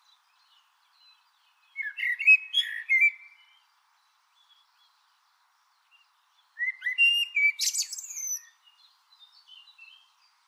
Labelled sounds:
Common Blackbird (Turdus merula)
- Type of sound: call, song
- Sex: male
- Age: adult
- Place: Dahme-Spreewald (near Heidesee), Brandenburg, Germany
- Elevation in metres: 40
- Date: 2020-07-03 06:31